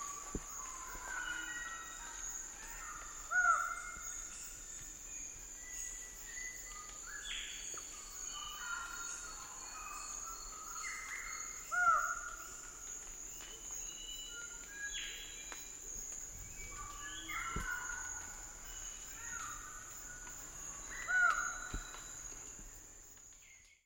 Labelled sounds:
Twelve-wired Bird-of-paradise (Seleucidis melanoleucus)
- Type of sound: call